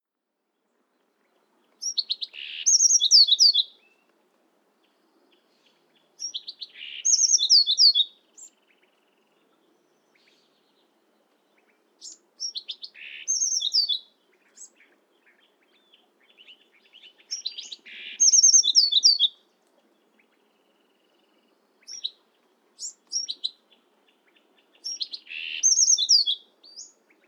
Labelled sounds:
Bewick's Wren (Thryomanes bewickii)
- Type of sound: song
- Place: Montana de Oro State Park, Los Osos, San Luis Obispo County, California, United States
- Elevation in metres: 30
- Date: 2019-06-06 7:40